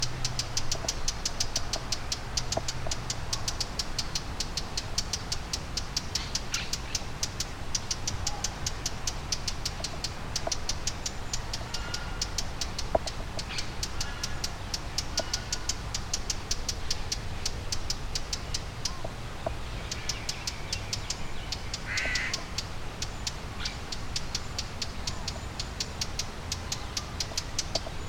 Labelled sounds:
Eurasian Blackcap (Sylvia atricapilla)
- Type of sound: alarm call
- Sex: male
- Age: adult
- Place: Villa Borghese, Italy
- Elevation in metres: 50
- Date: 2021-07-01 07:00
- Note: Bird was agitated by the presence of a juvenile Hooded Crow